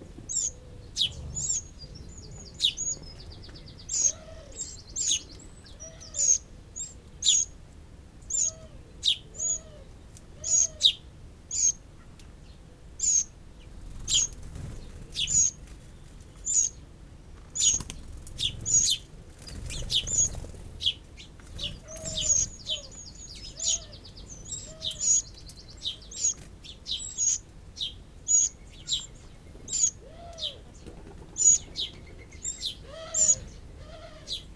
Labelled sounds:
Eurasian Wren (Troglodytes troglodytes)
- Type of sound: call